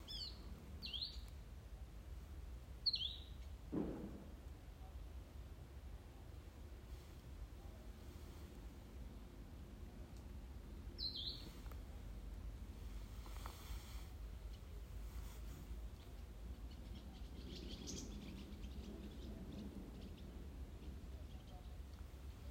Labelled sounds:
Indochinese Yuhina (Staphida torqueola)
- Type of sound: call
- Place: Chi-lin Hill, Kinmen County, Taiwan
- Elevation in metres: 60
- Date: 2023-02-22 14:30